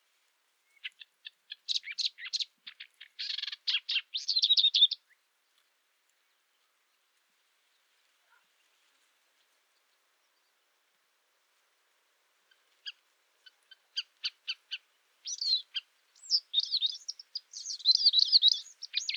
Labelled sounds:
Paddyfield Warbler (Acrocephalus agricola)
- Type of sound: song